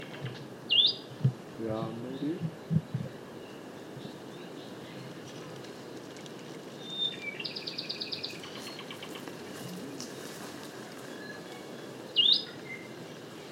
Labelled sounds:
Hawaii Amakihi (Chlorodrepanis virens)
- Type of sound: call
- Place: Hakalau Forest NWR, Hawaii County, Hawaii, United States
- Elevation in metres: 1800
- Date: 2023-01-09 11:00
- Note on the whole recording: The whistled "teweet" call in this recording is a pretty close match for some recordings of Akiapola'au. However, in the field, my guide Lance Tanino said this didn't sound quite right. You can hear him explaining why not at the end of this cut -- and also see his comments in the forum. This call is a little briefer and higher-pitched than most similar recordings of Aki. It is probably Amakihi